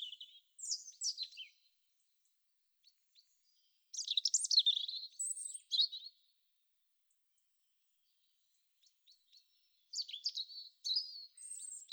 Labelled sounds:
European Robin (Erithacus rubecula)
- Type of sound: dawn song